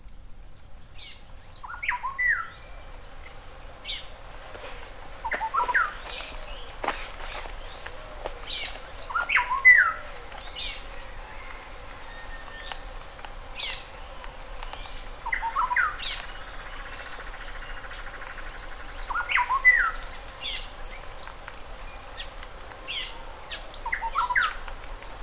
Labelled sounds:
Black-bellied Wren (Pheugopedius fasciatoventris)
- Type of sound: song
- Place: Darien El Real 300 -, Panama
- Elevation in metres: 600
- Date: 1995-04-15